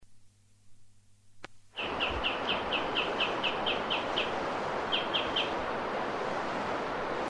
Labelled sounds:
White-crowned Tapaculo (Scytalopus atratus)
- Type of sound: song
- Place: Gocta, near Chachapoyas, Amazonas, Peru
- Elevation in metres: 1900
- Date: 2006-05-26 09:00